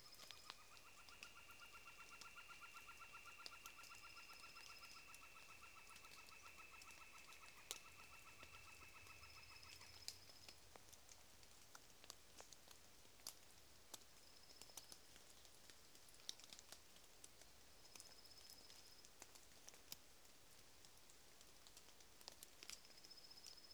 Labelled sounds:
Northern Goshawk (Accipiter gentilis)
- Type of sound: call